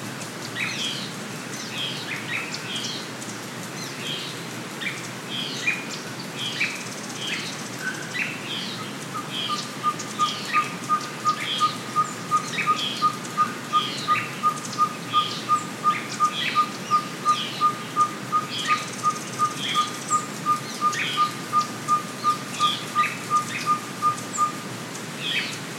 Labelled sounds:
Ferruginous Pygmy Owl (Glaucidium brasilianum)
- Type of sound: song